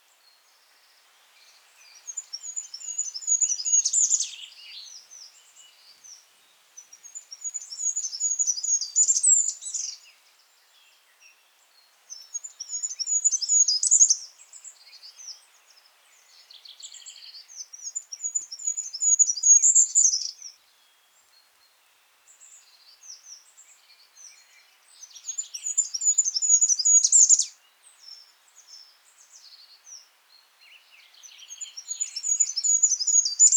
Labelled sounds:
Goldcrest (Regulus regulus)
- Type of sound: song